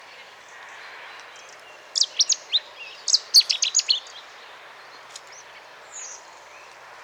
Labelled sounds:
Cetti's Warbler (Cettia cetti)
- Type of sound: song
- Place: Gif-sur-Yvette, Essonne, Île-de-France, France
- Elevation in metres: 70
- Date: 2021-01-07 08:00